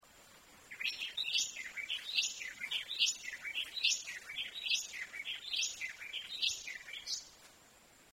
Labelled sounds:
Riverside Wren (Cantorchilus semibadius)
- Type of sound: song
- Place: Charco Azul, Puerto Armuelles, Chiriquí, Panama
- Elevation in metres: 100
- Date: 2011-03-05 11:30
- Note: Another song variation